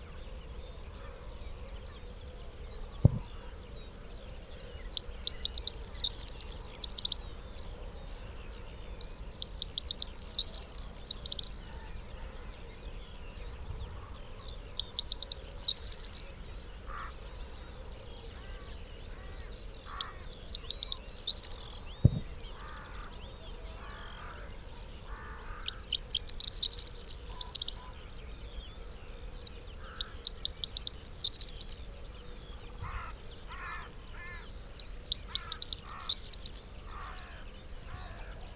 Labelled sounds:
Corn Bunting (Emberiza calandra)